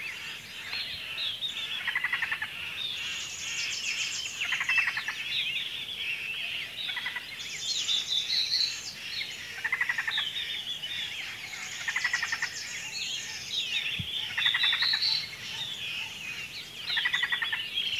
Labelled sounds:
Henna-hooded Foliage-gleaner (Clibanornis erythrocephalus)
- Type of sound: song